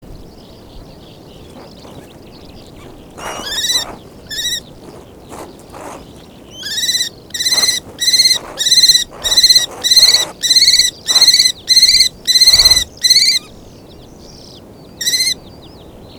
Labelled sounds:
Common Kestrel (Falco tinnunculus)
- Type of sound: alarm call, call, flight call
- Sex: female, male
- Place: Priyutnoye, Priyutnenskiy rayon, Respublika Kalmykiya, Russian Federation
- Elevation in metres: 20
- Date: 2017-04-16 08:00